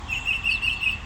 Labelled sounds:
Tufted Titmouse (Baeolophus bicolor)
- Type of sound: call
- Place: Hendrix Habitat - Fairview, Williamson County, Tennessee, United States
- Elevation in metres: 260
- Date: 2019-03-25 07:00
- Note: Recorded on: iPhone XS Max This was Tufted Titmouse that was perched on top of bird feeding station for about 15 seconds